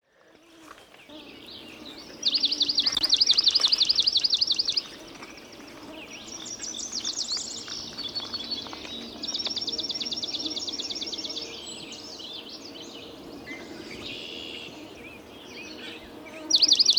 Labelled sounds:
Swamp Sparrow (Melospiza georgiana)
- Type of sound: song
- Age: adult
- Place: Brownfield Bog WMA, Oxford Co., Maine, United States
- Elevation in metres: 120
- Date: 2017-06-11 6:20
- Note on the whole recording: natural vocalization from two birds